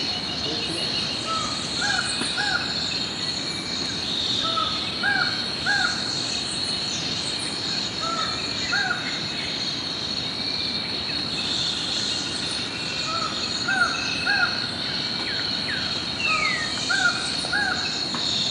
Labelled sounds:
Lined Forest Falcon (Micrastur gilvicollis)
- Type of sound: song